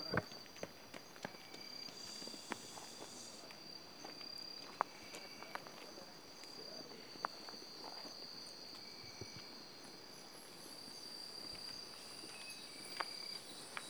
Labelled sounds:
Mottled Owl (Strix virgata)
- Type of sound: song
- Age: adult
- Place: Curimagua, Petit, Falcón, Venezuela
- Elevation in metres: 1200
- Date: 2023-09-30 20:30